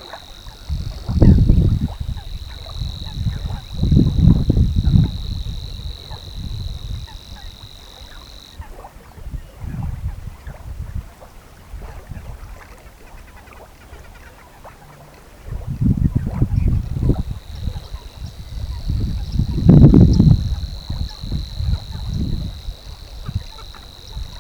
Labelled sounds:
Savi's Warbler (Locustella luscinioides)
- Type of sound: song